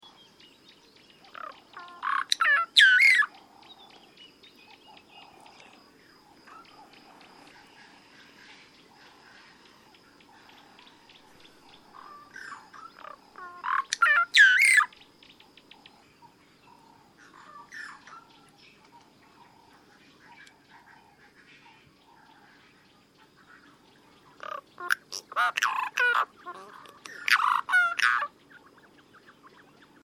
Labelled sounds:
Burchell's Starling (Lamprotornis australis)
- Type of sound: song
- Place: Magkadigkadi, Botswana
- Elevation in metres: 1100
- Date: 2006-02-01